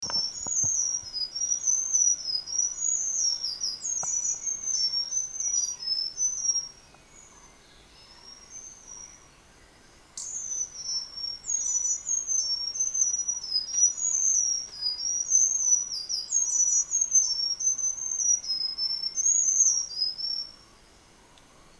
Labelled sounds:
Rufous-browed Flycatcher (Anthipes solitaris)
- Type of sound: song
- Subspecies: malayana
- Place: Bukit Fraser, border of Pahang and Selangor, Malaysia
- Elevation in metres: 1250
- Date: 2009-11-26 08:15